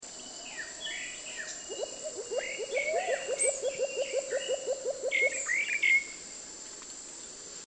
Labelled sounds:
Claret-breasted Fruit Dove (Ptilinopus viridis)
- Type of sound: song
- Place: Biak Island, Papua, Indonesia
- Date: 2009-08-08